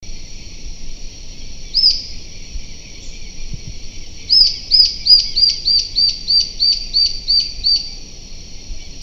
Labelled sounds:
Rough-legged Tyrannulet (Phyllomyias burmeisteri)
- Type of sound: call, song
- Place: Brazil Foz Rio Monte Alegre, Chapecó, Santa Catarina, Brazil
- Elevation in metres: 500
- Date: 2010-04-16 10:15